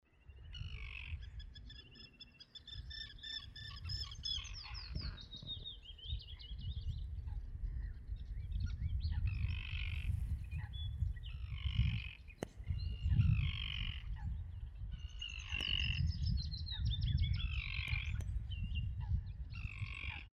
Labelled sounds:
Common Tern (Sterna hirundo)
- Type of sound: call
- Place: Gmina Goczałkowice-Zdrój (near Frelichów), cieszyński, śląskie, Poland
- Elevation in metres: 260
- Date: 2016-04-29 13:00